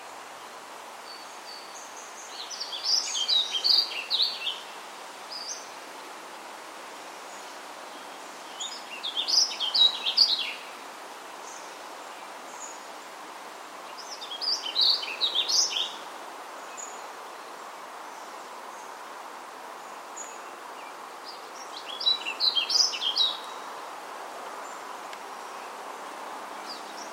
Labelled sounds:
Warbling Vireo (Vireo gilvus)
- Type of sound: song
- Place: Willapa Trail, Chehalis, Lewis County, Washington, United States
- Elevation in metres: 50
- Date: 2015-06-06 11:33